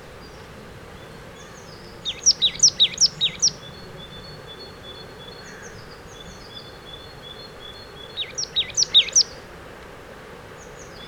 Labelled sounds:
Marsh Tit (Poecile palustris)